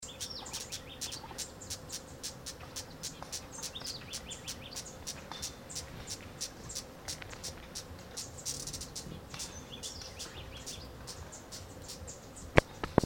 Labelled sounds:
Green-breasted Mountaingem (Lampornis sybillae)
- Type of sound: call
- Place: Parque Nacional La Tigra, Honduras
- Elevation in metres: 1600
- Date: 2015-11-08 08:00